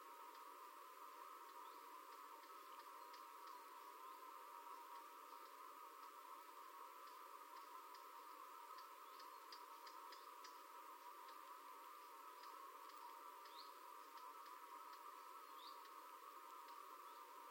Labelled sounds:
Eurasian Blackcap (Sylvia atricapilla)